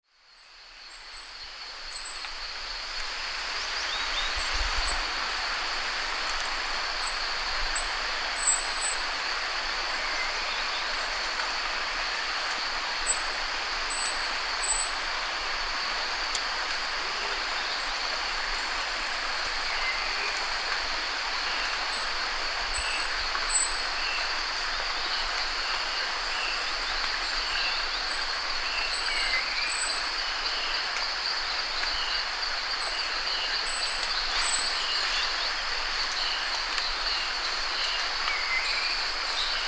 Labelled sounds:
Sierra Madre Ground Warbler (Robsonius thompsoni)
- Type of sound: song
- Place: Hamut, Baliuag, Sierra Madre Mountains, Luzon, Philippines
- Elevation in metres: 1200